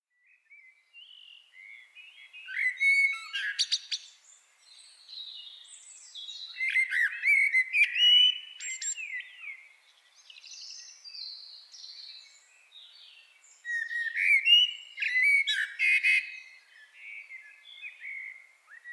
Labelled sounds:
Common Blackbird (Turdus merula)
- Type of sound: song
- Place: Essen-Werden, Ruhrgebiet, Nordrhein-Westfalen, Germany
- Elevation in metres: 80
- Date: 2018-03-11 06:04